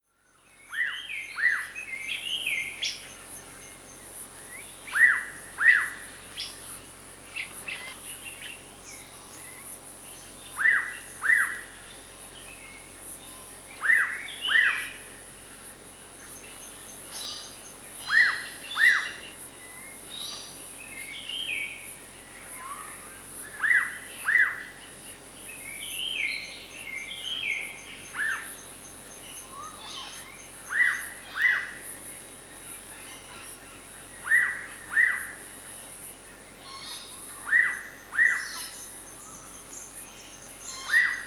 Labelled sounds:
Hooded Pitta (Pitta sordida)
- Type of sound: song
- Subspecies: palawanensis
- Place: St. Paul's Subterranean national park, Palawan, Philippines
- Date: 1985-04-03 08:00